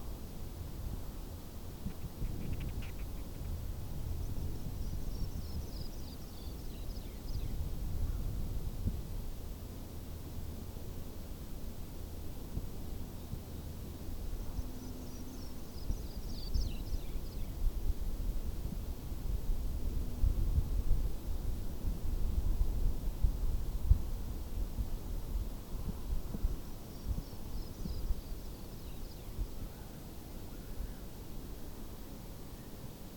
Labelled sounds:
Sprague's Pipit (Anthus spragueii)
- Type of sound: song
- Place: Cut Bank, Glacier County, Montana, United States
- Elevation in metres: 1100
- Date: 2015-05-24 17:22